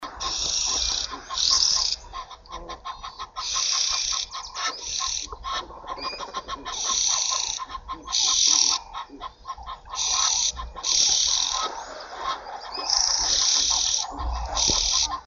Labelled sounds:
Red-billed Oxpecker (Buphagus erythrorynchus)
- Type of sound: call
- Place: South Luangwa National Park Wamilombe, Zambia
- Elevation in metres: 510
- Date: 2004-07-10 07:00